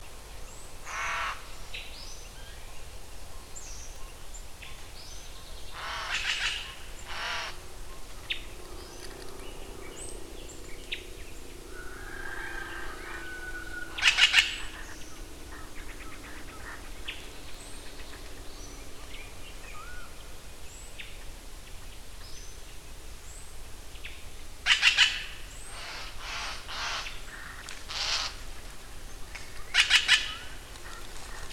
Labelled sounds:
Tufted Jay (Cyanocorax dickeyi)
- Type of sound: call
- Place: Barranca Rancho Liebre, Sinaloa, Mexico
- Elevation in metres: 1900
- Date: 2002-04-03 06:00
- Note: ID certainty 100%. (Archiv. tape 145 side B track 19 seq. B)